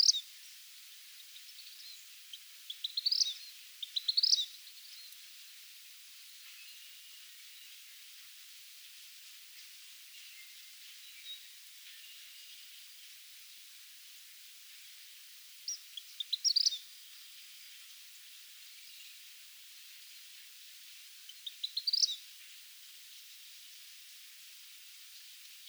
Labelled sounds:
Vermilion Flycatcher (Pyrocephalus obscurus)